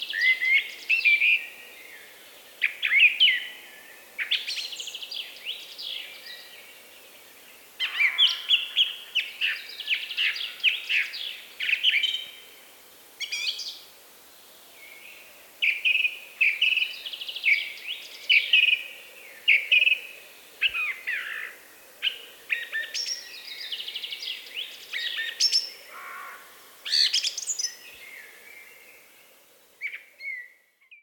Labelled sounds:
Song Thrush (Turdus philomelos)
- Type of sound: song